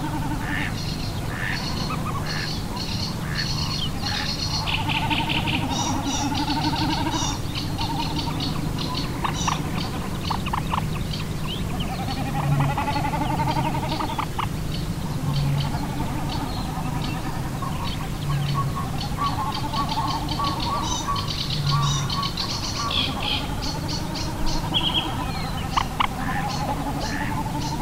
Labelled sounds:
Jack Snipe (Lymnocryptes minimus)
- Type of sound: song